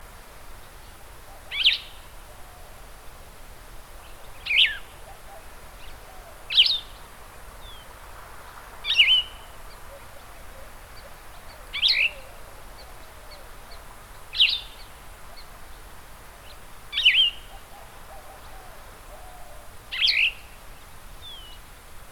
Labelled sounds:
Cassin's Vireo (Vireo cassinii)
- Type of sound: song
- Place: Garbage gulch along Highway 175, Oaxaca, Mexico
- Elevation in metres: 1500
- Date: 2001-03-22 07:00
- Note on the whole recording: ID certainty 100%. (Archiv. tape 126 side A track 26 seq. B)